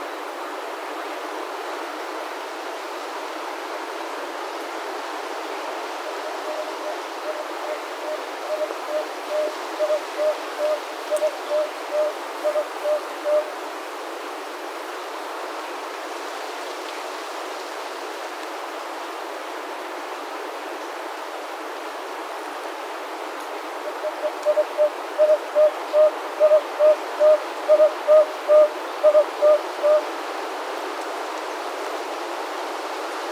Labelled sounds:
Whiskered Screech Owl (Megascops trichopsis)